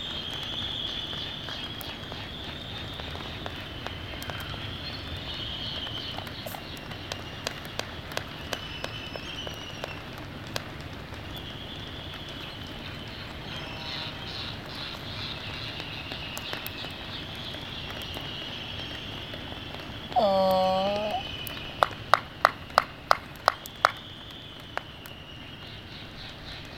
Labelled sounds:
Laysan Albatross (Phoebastria immutabilis)